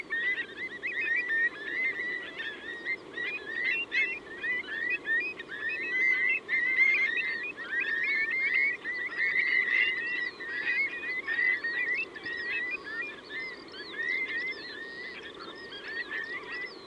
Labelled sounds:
Eurasian Curlew (Numenius arquata)
- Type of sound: flight call
- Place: Genêts, Manche, Normandie, France
- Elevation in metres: 0
- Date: 2022-04-13 20:00